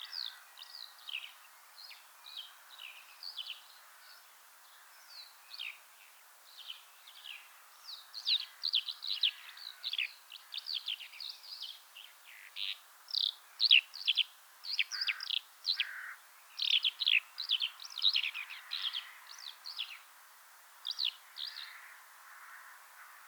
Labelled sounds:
Eurasian Skylark (Alauda arvensis)